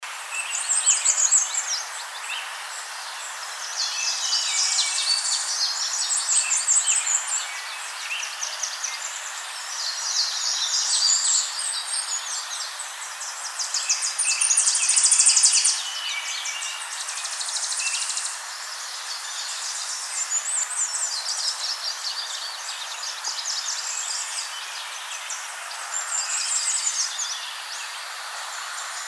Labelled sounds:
Cape May Warbler (Setophaga tigrina)
- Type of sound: song
- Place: Elsen's Hill, DuPage County, Illinois, United States
- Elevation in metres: 240
- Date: 2016-05-12 07:12